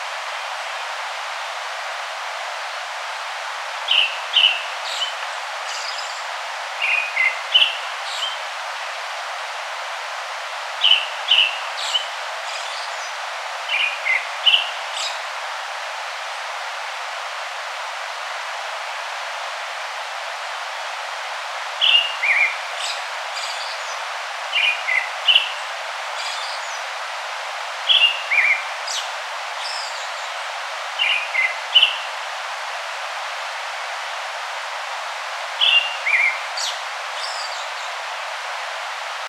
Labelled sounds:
Brown-headed Thrush (Turdus chrysolaus)
- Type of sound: song